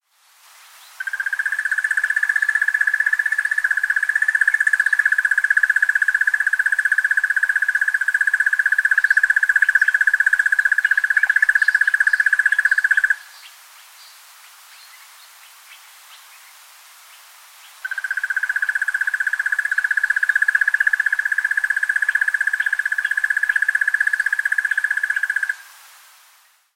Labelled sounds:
Crested Barbet (Trachyphonus vaillantii)
- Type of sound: song
- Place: Near Port Alfred, Eastern Cape, South Africa
- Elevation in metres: 90
- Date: 2019-03-19 14:14
- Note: Calling from tall pine trees outside a farmyard